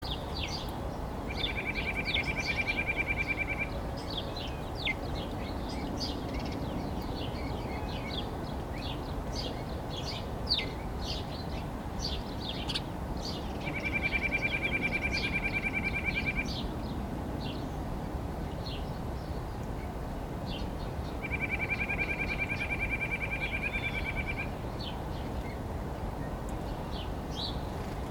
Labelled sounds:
White-breasted Nuthatch (Sitta carolinensis)
- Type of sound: call, song
- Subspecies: carolinensis
- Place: Oyster Bay (near Lattingtown), Nassau, New York, United States
- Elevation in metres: 10
- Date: 2015-03-12 07:30